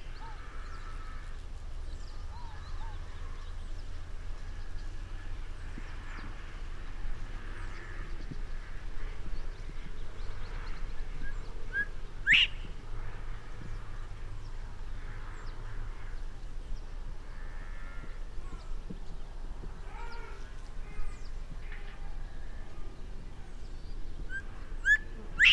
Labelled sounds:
Northern Bobwhite (Colinus virginianus)
- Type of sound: song